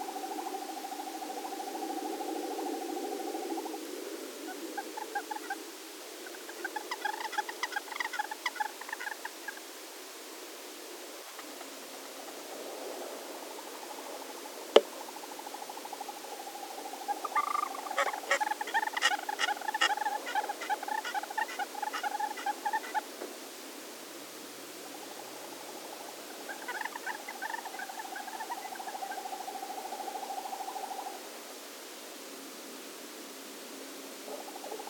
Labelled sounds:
Northern Hawk-Owl (Surnia ulula)